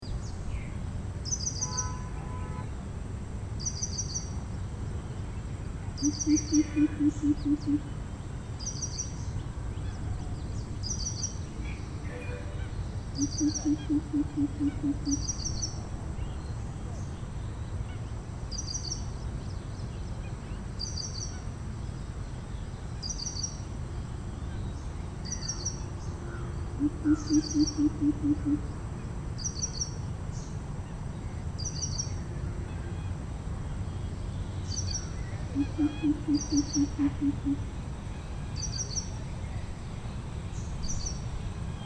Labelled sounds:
Ashy Prinia (Prinia socialis)
- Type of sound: song
- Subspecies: socialis
- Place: Pune, Pune, Maharashtra, India
- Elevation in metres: 600
- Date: 2014-09-16 09:03